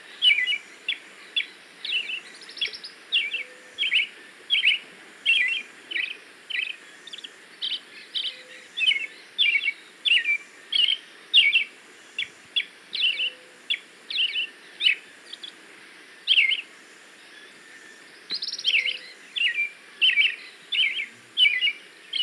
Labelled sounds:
Black-billed Thrush (Turdus ignobilis)
- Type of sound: song